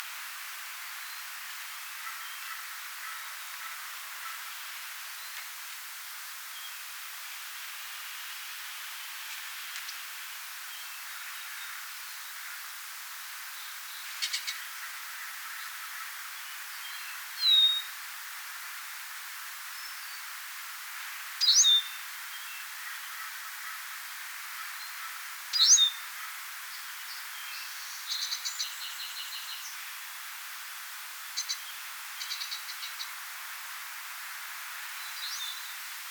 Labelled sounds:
Lesser Goldfinch (Spinus psaltria)
- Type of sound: call
- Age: adult
- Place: 2310 North Wygant Street, North Portland, Multnomah County, Oregon, United States
- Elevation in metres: 60
- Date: 2021-04-27 12:09